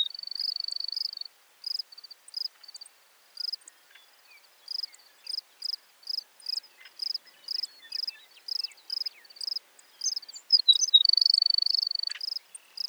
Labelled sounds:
Baird's Sparrow (Centronyx bairdii)
- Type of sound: song